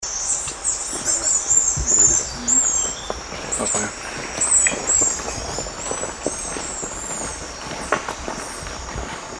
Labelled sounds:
Glistening-green Tanager (Chlorochrysa phoenicotis)
- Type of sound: call
- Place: Parque Natural Tatama, Colombia
- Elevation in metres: 2500
- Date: 2013-03-25 08:30